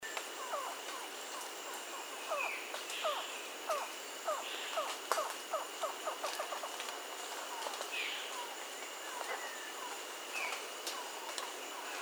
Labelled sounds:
Band-tailed Antshrike (Thamnophilus melanothorax)
- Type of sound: song
- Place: Voltzberg, Raleighvallen National Park, Suriname
- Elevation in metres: 170
- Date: 2011-03-09 09:45